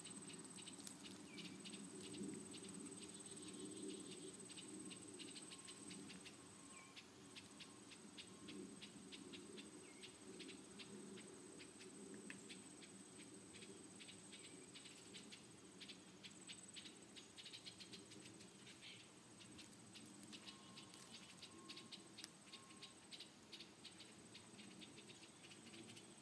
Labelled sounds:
Eastern Bluebird (Sialia sialis)
- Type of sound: call